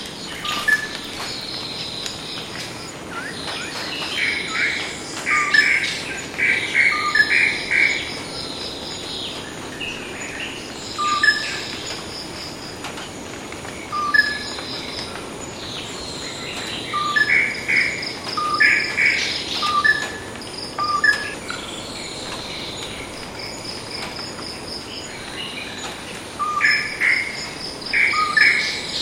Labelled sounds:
Greater Racket-tailed Drongo (Dicrurus paradiseus)
- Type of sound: call
- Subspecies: platurus
- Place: Central Catchment Nature Reserve, Singapore
- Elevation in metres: 60
- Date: 2013-08-12 09:00